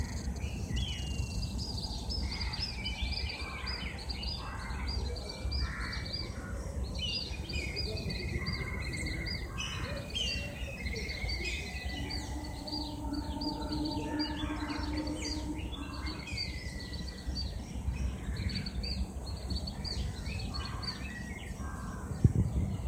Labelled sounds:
Asian Palm Swift (Cypsiurus balasiensis)
- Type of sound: alarm call, call
- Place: Mumbai, Mumbai Suburban, Maharashtra, India
- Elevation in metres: 40
- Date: 2017-08-13 07:00
- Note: A group of Asian Palm Swifts were seen circling around a palm tree where two Large-billed crows were exploring